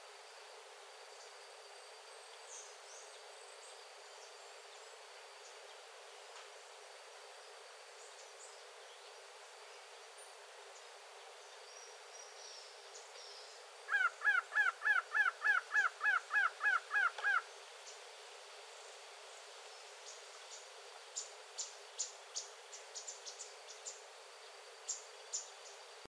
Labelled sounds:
Variable Antshrike (Thamnophilus caerulescens)
- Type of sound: song